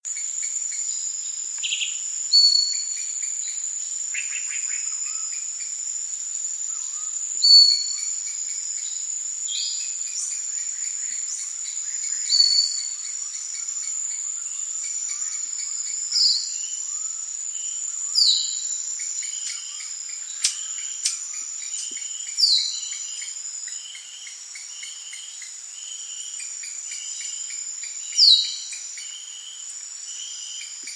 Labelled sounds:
Violaceous Euphonia (Euphonia violacea)
- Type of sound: call
- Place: Roura, Beauséjour, French Guiana
- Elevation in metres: 110
- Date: 2019-03-24 11:00